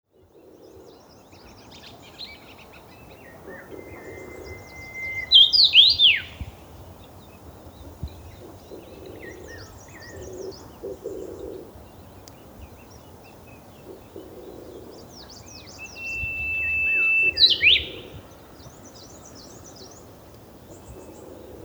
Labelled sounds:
Brown-flanked Bush Warbler (Horornis fortipes)
- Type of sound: song
- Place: BBS Tower path to Wangditse Lakhang, Thimphu, Bhutan
- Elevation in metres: 2700
- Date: 2018-06-03 07:30
- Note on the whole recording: In dense undergrowth of pine-oak forest. Mono. Røde NTG-3/MixPre-3